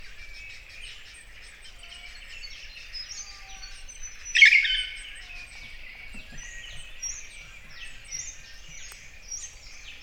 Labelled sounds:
Grey Currawong (Strepera versicolor)
- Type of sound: call, dawn song, flight call
- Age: adult
- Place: Deep Creek, Yankalilla, South Australia, Australia
- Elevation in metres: 170
- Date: 2019-09-25 05:30
- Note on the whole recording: Four sequences of Grey Currawong calls at dawn. This clip begins with the last call (at 0:04) of the first sequence. The omitted sequence of 7 calls spans just over eleven minutes, during which time the Currawong flies in, changes positions a couple of times, and finally settles down in one position. A second sequence of calls begins at 0:33 in this clip (25 seconds have been elided from the interval between the last of the first sequence of calls, and the first of the second sequence). With only a little doubt, I assume that these calls are also from the settled, stationary Currawong. The calls appear to emanate from the same position; such calls do not recur separately, or at all, throughout the rest of the entire recording of several hours; and they fit neatly into the temporal series of four sequences that can be heard in the recording. The third sequence of calls begins with one different first call or song motif at 1:54, followed by a sequence of18 calls or motifs beginning at 1:57 and ending with the last call at 3:36. This is followed almost immediately by a sequence of more familiar Currawong flight calls, as the Currawong takes flight, beginning at 3:41. Several more flight calls are uttered, as the Currawong recedes, with the last at 4:38. For another recording of variant Grey Currawong dawn calls/song, cf. XC743906